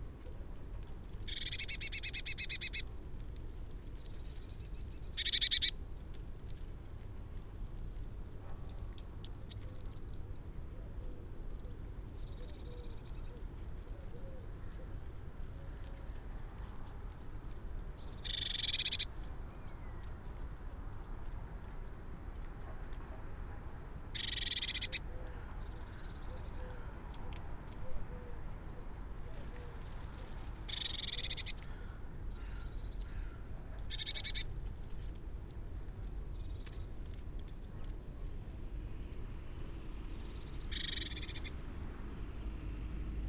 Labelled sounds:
Eurasian Blue Tit (Cyanistes caeruleus)
- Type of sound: call